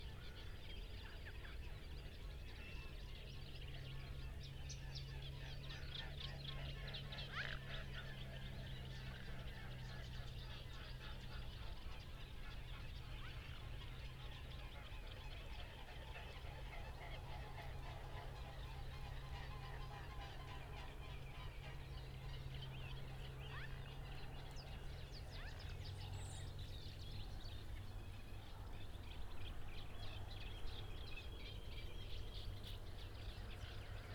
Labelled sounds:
Mute Swan (Cygnus olor)
- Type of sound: wing beats
- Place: Mendip District, (near Westhay), Somerset, England, United Kingdom
- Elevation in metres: 0
- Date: 2019-04-28 19:53